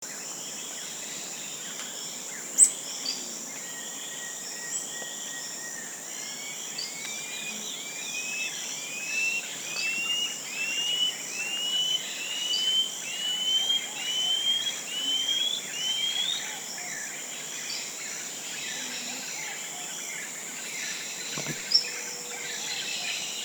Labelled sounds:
Common Scale-backed Antbird (Willisornis poecilinotus)
- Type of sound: song
- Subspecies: griseiventris
- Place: Cujubim, Rondônia, Brazil
- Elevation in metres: 110
- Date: 2014-11-08 07:00
- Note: FCF1238 - Fonoteca Casa da Floresta